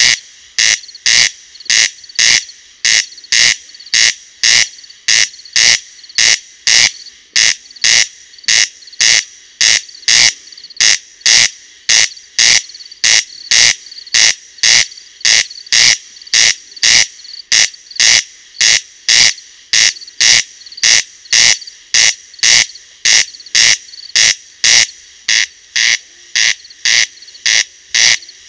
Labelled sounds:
Corn Crake (Crex crex)
- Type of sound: song